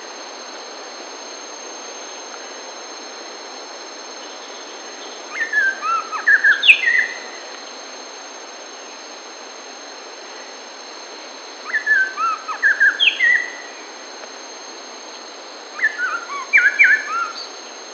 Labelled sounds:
Rwenzori Hill Babbler (Sylvia atriceps)
- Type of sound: song